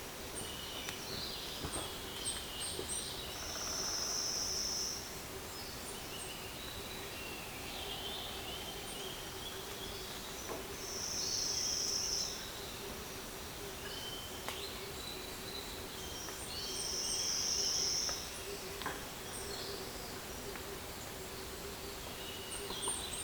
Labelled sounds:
Pale-legged Leaf Warbler (Phylloscopus tenellipes)
- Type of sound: song